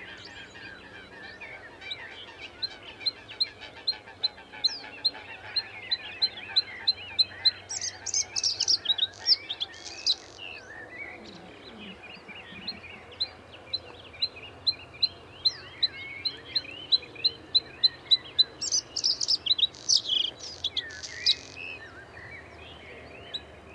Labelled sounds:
Bluethroat (Luscinia svecica)
- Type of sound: song